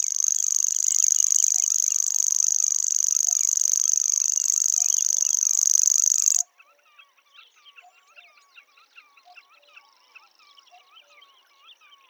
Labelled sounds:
Common Grasshopper Warbler (Locustella naevia)
- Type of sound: song